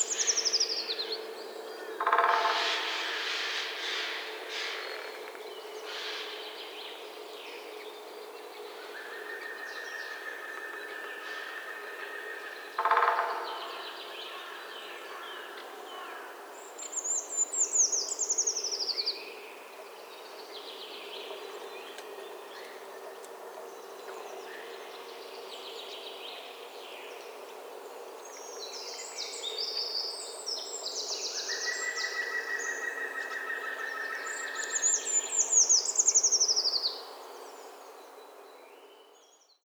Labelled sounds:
Eurasian Treecreeper (Certhia familiaris)
- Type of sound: song